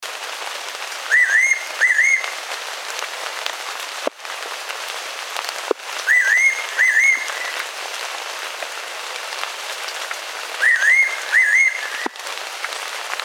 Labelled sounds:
Fairy Pitta (Pitta nympha)
- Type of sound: song
- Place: nr Huben, Douliu City, Yunlin County (approx site), Taiwan
- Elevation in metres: 180
- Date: 2014-05-01 14:00
- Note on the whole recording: [Playback by photographers near a nest, not by me]